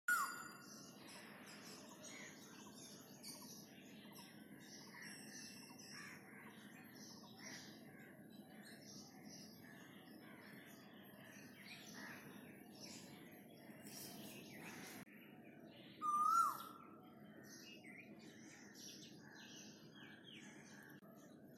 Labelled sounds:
Asian Koel (Eudynamys scolopaceus)
- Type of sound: call, song
- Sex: female, male
- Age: adult
- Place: Raipur Road, Kolkata, West Bengal- 700047, India
- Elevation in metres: 20
- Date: 2020-04-01 05:52
- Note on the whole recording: The female calls in the middle. Both the birds were in the tree canopy. Only the male could be seen